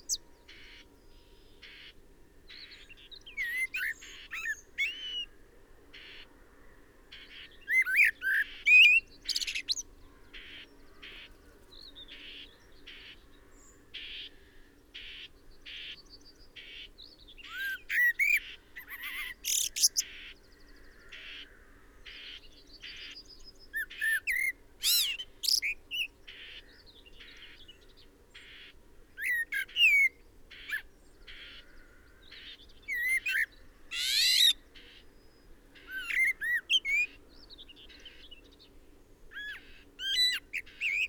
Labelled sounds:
Common Blackbird (Turdus merula)